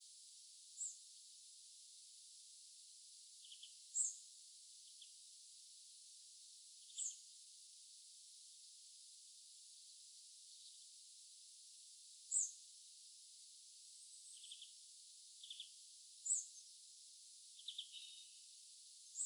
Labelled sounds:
Hawfinch (Coccothraustes coccothraustes)
- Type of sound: call
- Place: Siebentischwald, Augsburg, Bavarian Swabia, Bavaria, Germany
- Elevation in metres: 500
- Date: 2014-11-04 08:30
- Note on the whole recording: -both types of call -- in mixed forest at the edge of a large non-aggriculturaly-used-meadow --- sound was trapped